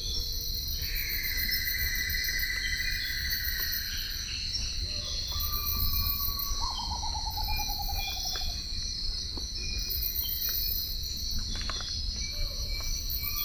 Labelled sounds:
Rufous Potoo (Nyctibius bracteatus)
- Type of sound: song